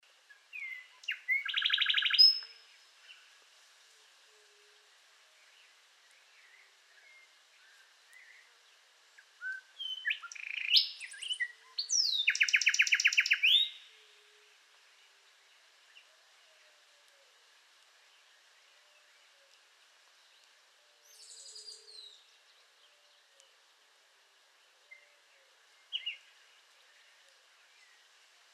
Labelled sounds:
Sinaloa Wren (Thryophilus sinaloa)
- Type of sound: song
- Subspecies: cinereus
- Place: Cañón Cieneguilla, Alamos, Sonora, MX, Mexico
- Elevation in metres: 400
- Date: 2018-07-22 06:19